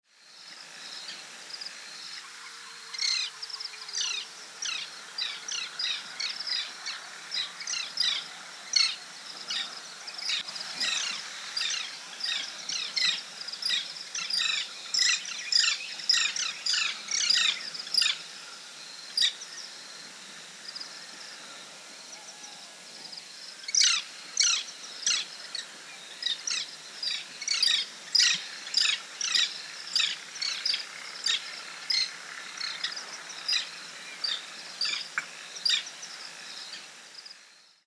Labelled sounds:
Dickinson's Kestrel (Falco dickinsoni)
- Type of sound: call
- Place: Sanje, Morogoro, Tanzania
- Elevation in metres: 300
- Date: 2011-10-27 06:56
- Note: The same two individuals from XC94802 came back and perched on the top of one of the tallest trees around. Another individual joins them and they all seem agitated